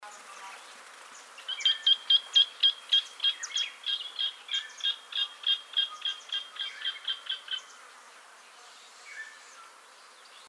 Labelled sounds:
Nubian Woodpecker (Campethera nubica)
- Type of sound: song
- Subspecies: nubica
- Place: Robert's Camp, Lake Baringo, Kenya
- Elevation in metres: 1000
- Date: 2018-11-20 11:04